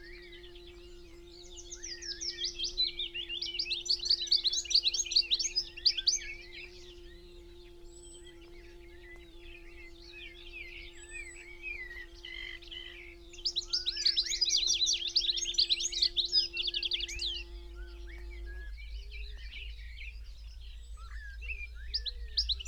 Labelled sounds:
European Goldfinch (Carduelis carduelis)
- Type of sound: song